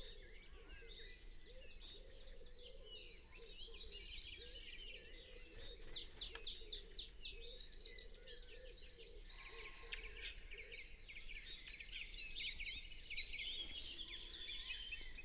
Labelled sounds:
Common Blackbird (Turdus merula)